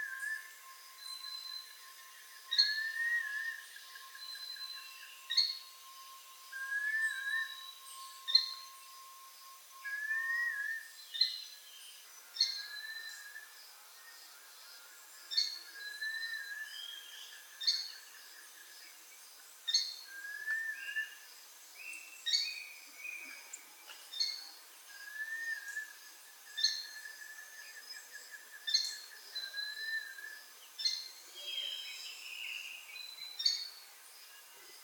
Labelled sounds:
Rufous-tailed Flatbill (Ramphotrigon ruficauda)
- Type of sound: dawn song